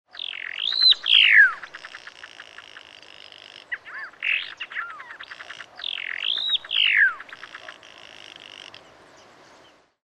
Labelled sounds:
Black-crowned Tchagra (Tchagra senegalus)
- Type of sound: call
- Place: Tujering, Gambia
- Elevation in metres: 20
- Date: 2018-06-25 07:30